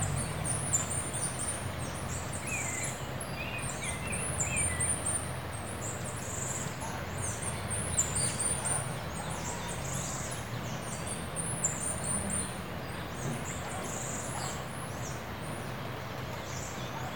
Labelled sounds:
Chestnut-capped Brushfinch (Arremon brunneinucha)
- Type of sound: song
- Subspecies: frontalis
- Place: Reserva La Romera, Sabaneta, Antioquia, Colombia
- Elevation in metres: 1900
- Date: 2018-06-01 07:02